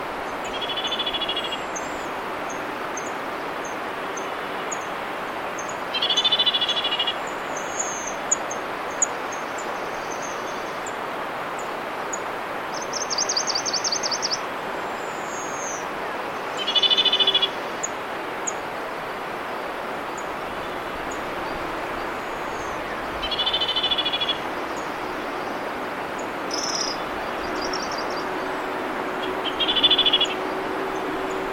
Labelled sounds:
Chinese White-browed Rosefinch (Carpodacus dubius)
- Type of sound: call
- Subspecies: dubius
- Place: Mengbi Shan, Maerkang-Balangshan highway, Sichuan, China
- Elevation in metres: 4100
- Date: 2015-06-03 09:00